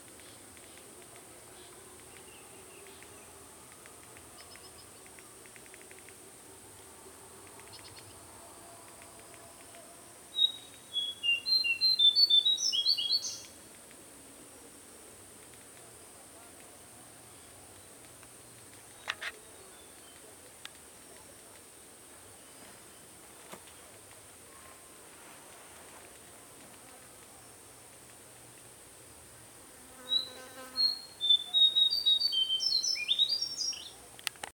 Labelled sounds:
Lesser Shortwing (Brachypteryx leucophris)
- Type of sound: song